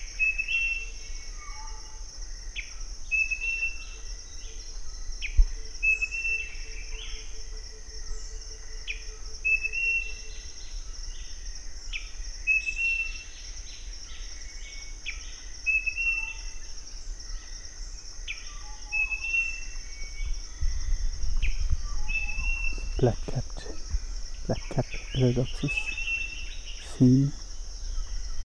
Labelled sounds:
Blackcap Illadopsis (Illadopsis cleaveri)